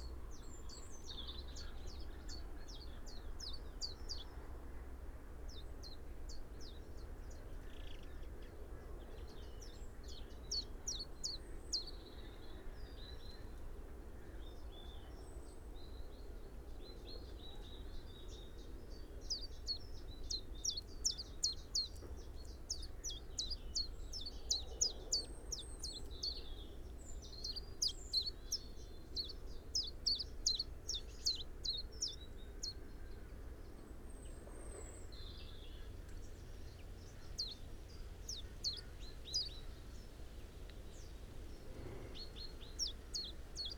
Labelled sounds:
Common Chiffchaff (Phylloscopus collybita)